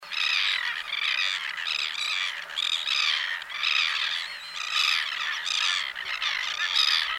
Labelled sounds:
Greater Crested Tern (Thalasseus bergii)
- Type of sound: flight call
- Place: Morjim Beach, North Goa, Goa, India
- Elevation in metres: 0
- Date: 2015-10-04 10:00
- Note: Flock of terns